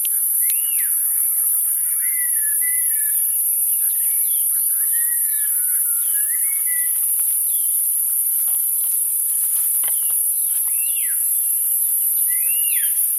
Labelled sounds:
Red-capped Robin-Chat (Cossypha natalensis)
- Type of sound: song
- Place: Makhado, Far North, Limpopo, South Africa
- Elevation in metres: 1300
- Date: 2015-12-13 12:00
- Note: A bird heard mimicking a human whistle in a forest in mid summer